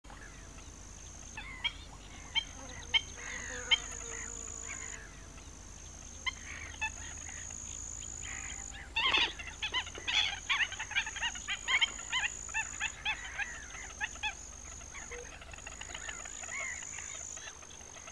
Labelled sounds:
Black-winged Stilt (Himantopus himantopus)
- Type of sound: alarm call, call
- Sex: female, male
- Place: brazo del este, sevilla, andalucía, Spain
- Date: 2016-03-29
- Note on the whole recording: Grupo en cortejo. El ecosistema consiste en una serie de canales de regadío inundados orlados de vegetación riparia como carrizos, juncos, eneas y tarajes. dichas acequias están diseñadas para inundar los campos de arroz de la zona que todavía están sin plantar. Además hay almajares, campos de cultivo y valdíos